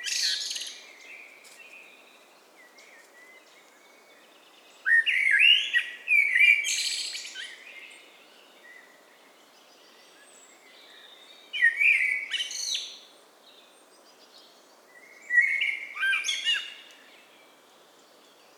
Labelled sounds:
Common Blackbird (Turdus merula)
- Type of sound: song